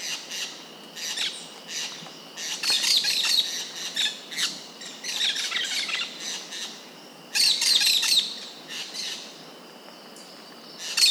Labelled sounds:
Plain Parakeet (Brotogeris tirica)